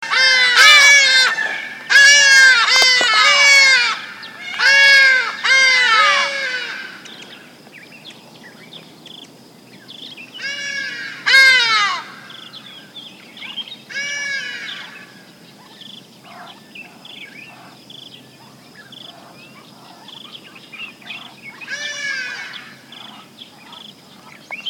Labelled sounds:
Hadada Ibis (Bostrychia hagedash)
- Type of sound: call
- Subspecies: hagedash
- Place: Benfontijn Gamereserve, Lejweleputswa, Free State, South Africa
- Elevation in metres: 1200
- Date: 2013-01-18